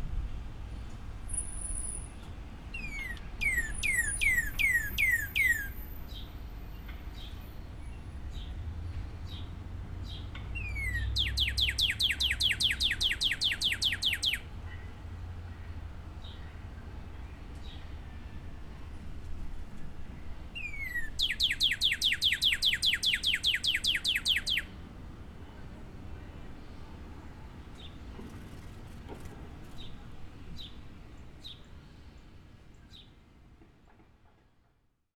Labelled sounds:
Northern Cardinal (Cardinalis cardinalis)
- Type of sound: song